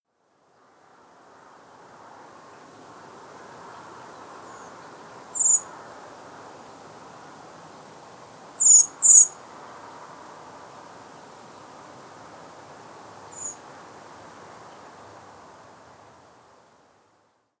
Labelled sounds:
Common Blackbird (Turdus merula)
- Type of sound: flight call, nocturnal flight call
- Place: Arnhem, Arnhem, Gelderland, Netherlands
- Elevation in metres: 10
- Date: 2018-11-03 04:20